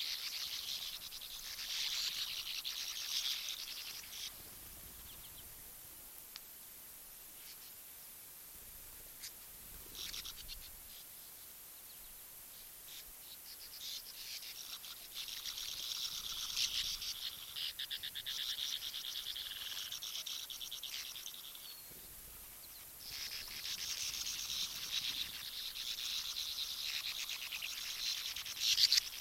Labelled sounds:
Sand Martin (Riparia riparia)